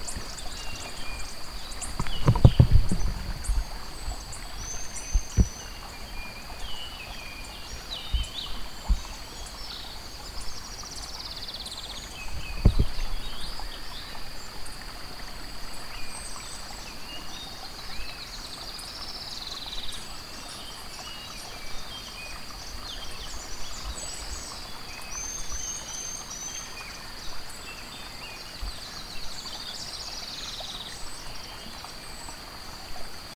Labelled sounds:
Pale-legged Warbler (Myiothlypis signata)